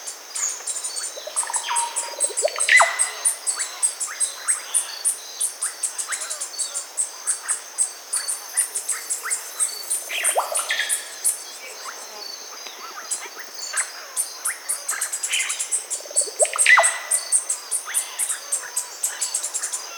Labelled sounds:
Green-and-gold Tanager (Tangara schrankii)
- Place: Reserva Natural La Isla Escondida, Orito, Putumayo, Colombia
- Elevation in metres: 850
- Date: 2020-12-04 18:00